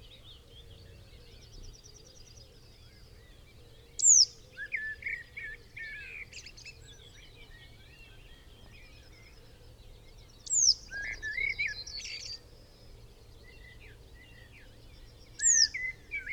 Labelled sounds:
Western Yellow Wagtail (Motacilla flava)